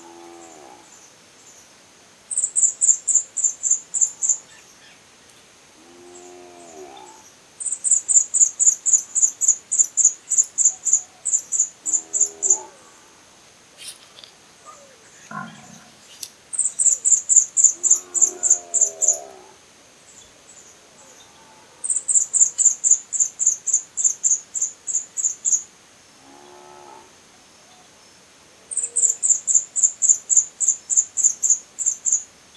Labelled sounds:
Glittering-throated Emerald (Chionomesa fimbriata)
- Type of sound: song